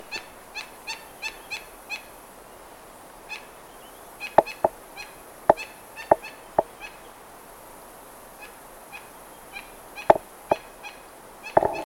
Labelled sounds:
Grey-breasted Mountain Toucan (Andigena hypoglauca)
- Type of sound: call
- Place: Below Hotel Termales de Ruiz, Colombia
- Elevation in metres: 3400
- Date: 2016-02-02 11:00